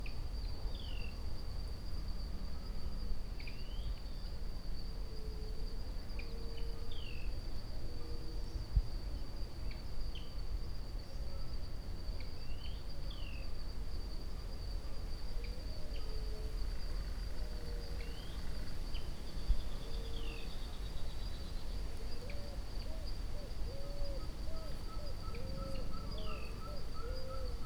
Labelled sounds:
Pearly-vented Tody-Tyrant (Hemitriccus margaritaceiventer)
- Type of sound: call
- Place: Santa Cruz de Monte Castelo, Paraná, Brazil
- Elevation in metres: 420
- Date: 2022-09-01 07:05
- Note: Recorded in Semideciduous Forest